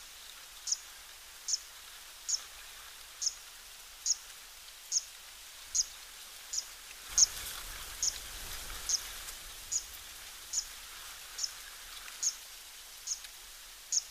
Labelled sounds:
Zitting Cisticola (Cisticola juncidis)
- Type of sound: song